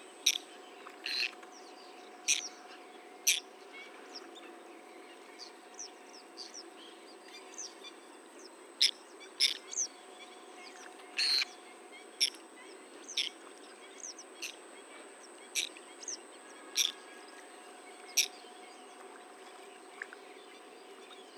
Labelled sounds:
Whiskered Tern (Chlidonias hybrida)
- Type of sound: flight call